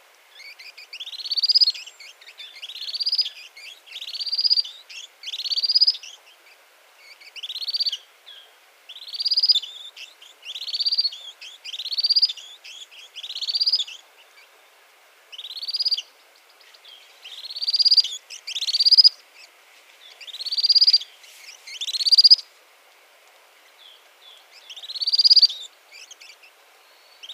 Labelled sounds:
White-chinned Thistletail (Asthenes fuliginosa)
- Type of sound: song